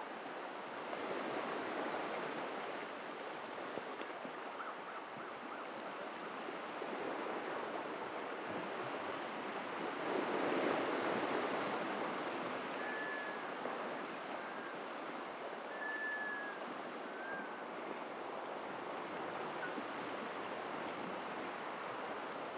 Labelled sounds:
Black Scoter (Melanitta americana)
- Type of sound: song